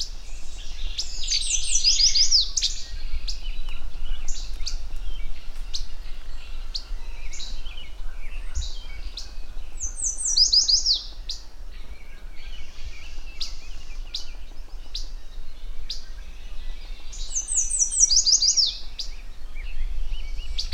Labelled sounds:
Least Flycatcher (Empidonax minimus)
- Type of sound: call